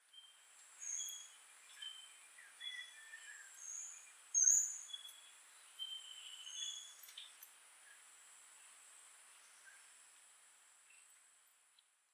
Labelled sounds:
White-bellied Kingfisher (Corythornis leucogaster)
- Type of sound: call
- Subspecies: bowdleri
- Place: Parc National de la Forêt du Banco, Abidjan, Ivory Coast
- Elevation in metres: 30
- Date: 2017-04-08 11:00
- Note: One or two birds, calling 4 times presumably in flight through understorey